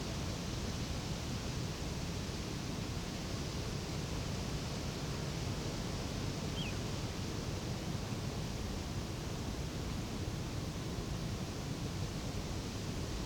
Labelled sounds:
Little Ringed Plover (Charadrius dubius)
- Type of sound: flight call, nocturnal flight call
- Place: Les Molières, Essonne, Île-de-France, France
- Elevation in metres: 170
- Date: 2021-07-16 04:30
- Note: "piu" call